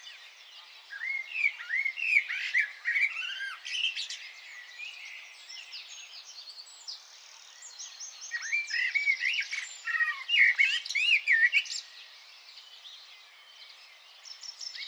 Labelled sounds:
Common Blackbird (Turdus merula)
- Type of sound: song
- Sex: male
- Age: adult
- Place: Arrondissement de Bernay (near La Haye-Aubrée), Eure, Normandie, France
- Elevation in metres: 130
- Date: 2022-04-13 12:44
- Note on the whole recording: La Haye-Aubrée (27)